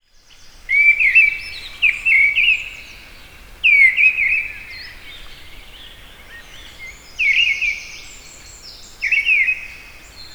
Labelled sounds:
Mistle Thrush (Turdus viscivorus)
- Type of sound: song
- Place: East Hertfordshire District, Hertfordshire, England, United Kingdom
- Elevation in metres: 90
- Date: 2024-03-21 08:19